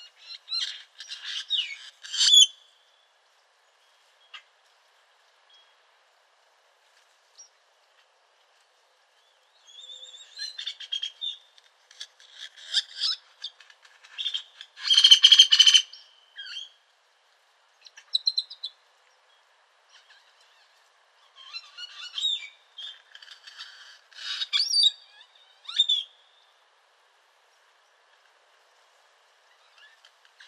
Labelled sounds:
Great-tailed Grackle (Quiscalus mexicanus)